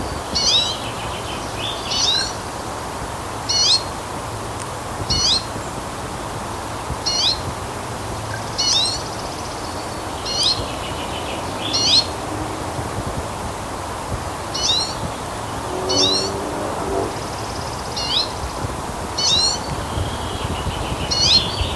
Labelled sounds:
Common Redpoll (Acanthis flammea)
- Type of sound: alarm call
- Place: Gothenburg, Mölndal Municipality, Västra Götalands län, Sweden
- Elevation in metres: 80
- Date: 2021-06-16 06:00
- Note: the bird alarmed for a eurasian jay. recorded with videomic me and a FP2. 6 db noisereduction with audacity